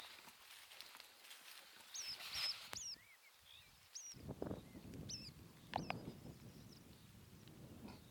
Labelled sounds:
Red-throated Pipit (Anthus cervinus)
- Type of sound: flight call
- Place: Santans, Jura, Bourgogne-Franche-Comté, France
- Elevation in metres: 220
- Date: 2021-05-01 07:30